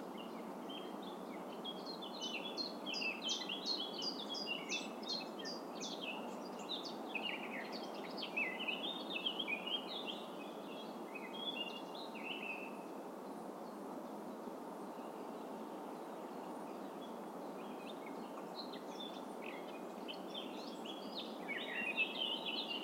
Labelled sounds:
Eurasian Blackcap (Sylvia atricapilla)
- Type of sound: song